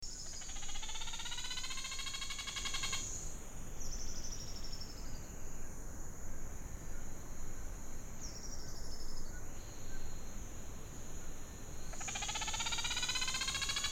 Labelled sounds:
Peruvian Recurvebill (Syndactyla ucayalae)
- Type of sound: song
- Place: Parauapebas, Pará, Brazil
- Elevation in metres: 650
- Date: 2014-07-19 08:32
- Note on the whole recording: In the evergreen forest with Guadua bamboo thickets